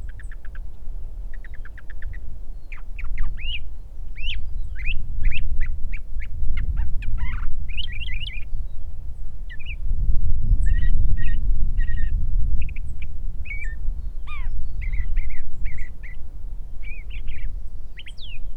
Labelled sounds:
Northern Mockingbird (Mimus polyglottos)
- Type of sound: song